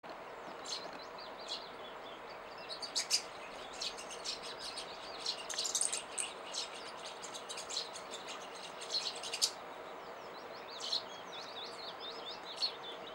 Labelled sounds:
Rosy Starling (Pastor roseus)
- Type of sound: song
- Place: Great Britain, Highland, Scotland, United Kingdom
- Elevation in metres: 80
- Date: 2018-06-17 13:00